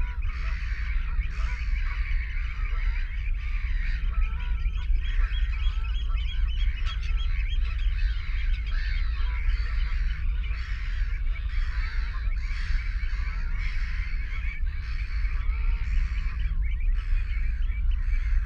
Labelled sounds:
Black-headed Gull (Chroicocephalus ridibundus)
- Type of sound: call